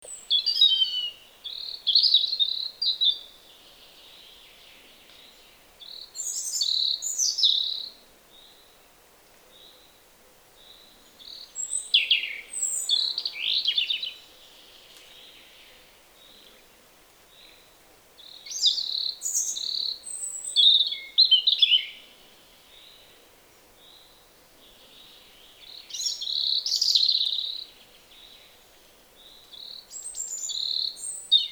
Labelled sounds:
European Robin (Erithacus rubecula)
- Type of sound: song
- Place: Fertőrákos, Sopron–Fertődi, Gyor-Moson-Sopron, Hungary
- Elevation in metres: 10
- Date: 2018-05-29 09:00